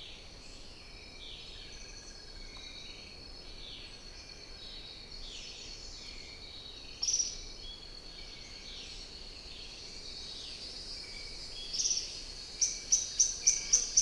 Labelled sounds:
Ochre-breasted Foliage-gleaner (Anabacerthia lichtensteini)
- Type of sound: song